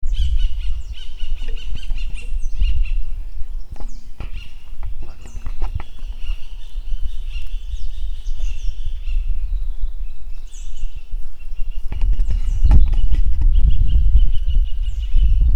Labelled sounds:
Roadside Hawk (Rupornis magnirostris)
- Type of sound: call
- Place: Copan Ruinas, Copan, Honduras
- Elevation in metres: 700
- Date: 2014-10-12 10:00